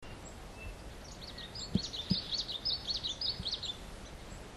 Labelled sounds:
Red-faced Crombec (Sylvietta whytii)
- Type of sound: song
- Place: Sultan Hamud, Kenya
- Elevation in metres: 1690
- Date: 2011-01-25 11:45